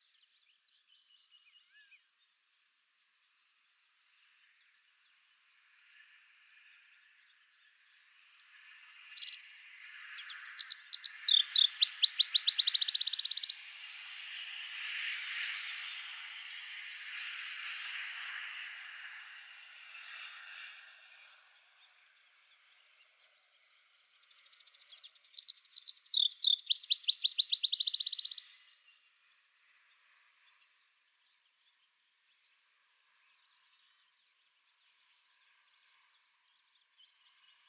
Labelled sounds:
Botteri's Sparrow (Peucaea botterii)
- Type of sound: song